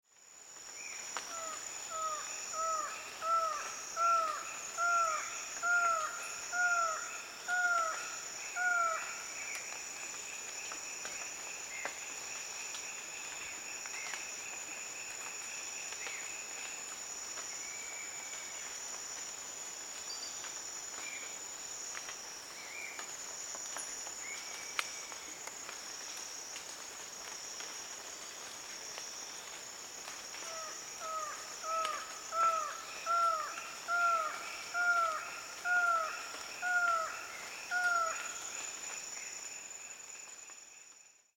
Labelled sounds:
Slaty-backed Forest Falcon (Micrastur mirandollei)
- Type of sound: song
- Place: Mana, piste ONF Dardanelles, French Guiana
- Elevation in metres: 35
- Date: 2008-06-22